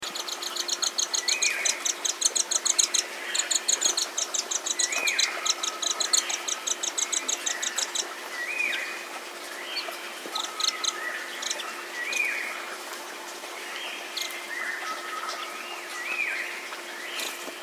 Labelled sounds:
Manipur Fulvetta (Fulvetta manipurensis)
- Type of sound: call
- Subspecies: manipurensis
- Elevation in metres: 2300
- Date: 2013-04-09 16:15
- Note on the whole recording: Probably same bird(s) as XC157723. Small group in bamboo